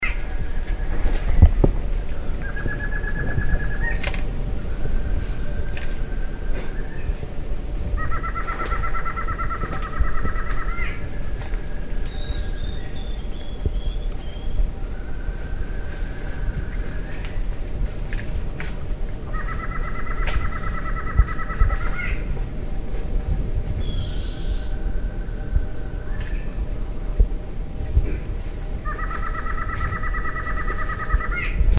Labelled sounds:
Black-crowned Antshrike (Thamnophilus atrinucha)
- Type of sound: song
- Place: Bahía Solano, Choco, Colombia
- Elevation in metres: 20
- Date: 2012-11-22 08:30